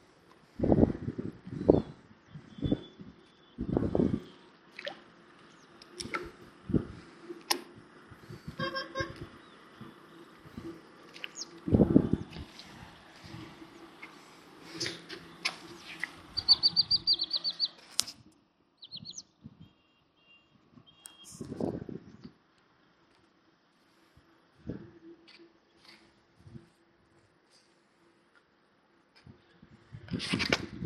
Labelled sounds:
Wood Sandpiper (Tringa glareola)
- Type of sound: call
- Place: Tapti River, 21.0643, 75.7859, India
- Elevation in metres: 180
- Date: 2016-12-04